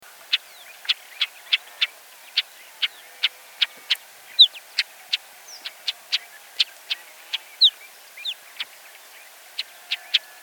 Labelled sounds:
Isabelline Wheatear (Oenanthe isabellina)
- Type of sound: call
- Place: Alyas Park Lake, Ulziit, Övörkhangai, Mongolia
- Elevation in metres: 1700
- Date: 2017-06-01 11:18